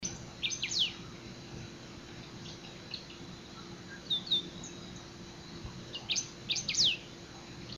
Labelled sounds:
Collared Warbling Finch (Poospiza hispaniolensis)
- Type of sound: call
- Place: Refugio de Vida Silvestre Laquipampa, Peru
- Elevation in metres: 300